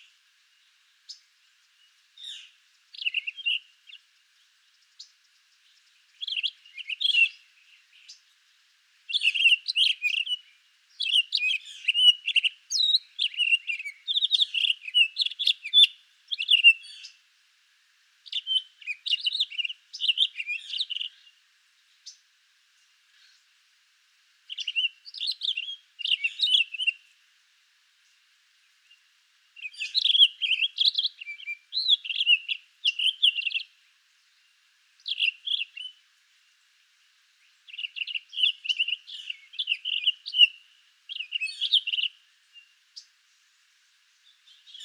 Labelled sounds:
Townsend's Solitaire (Myadestes townsendi)